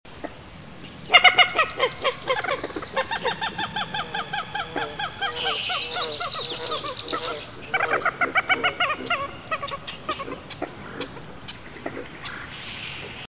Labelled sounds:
Common Gallinule (Gallinula galeata)
- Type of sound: song
- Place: Donnelley WMA, SC, United States
- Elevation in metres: 5
- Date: 2004-06-12
- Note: several breeding birds